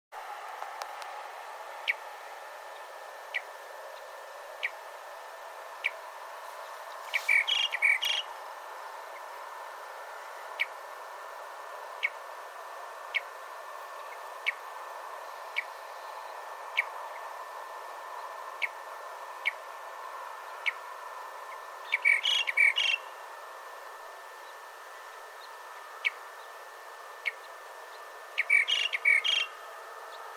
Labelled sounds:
Western Meadowlark (Sturnella neglecta)
- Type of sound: call
- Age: adult
- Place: Tri-Cities Airport (near Pasco), Franklin County, Washington, United States
- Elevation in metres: 120
- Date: 2021-05-31 20:35
- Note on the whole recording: This is a compilation of a recording included twice. The original was recorded with Voice Record Pro on iPhone7, normalized to -3dB, and the beginning and end trimmed to remove noises by the recordist. The first 0:39 is the recording then filtered to remove loud low-frequency background noise, and the remainder of the clip is the original. This WEME was calling from a power line about 30-40 feet off the ground